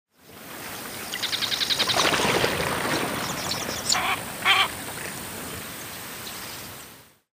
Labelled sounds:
Cinnamon Teal (Spatula cyanoptera)
- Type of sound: flight call
- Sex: female
- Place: west end of Pound Road, Niland, Imperial County, California, United States
- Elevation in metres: -70
- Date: 2015-04-27 17:22
- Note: dozen took flight, I think this is the female calling